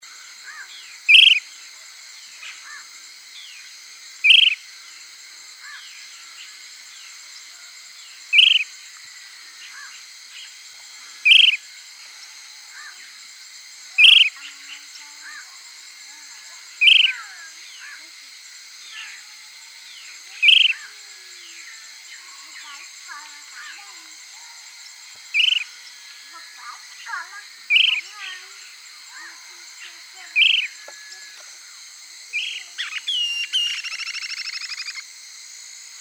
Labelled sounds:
Short-crested Flycatcher (Myiarchus ferox)
- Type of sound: call, song
- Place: Reserva Extrativista Alto Juruá. Foz do Tejo, Brazil
- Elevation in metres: 220
- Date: 1999-09-30 17:45
- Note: Single bird in tree in settlement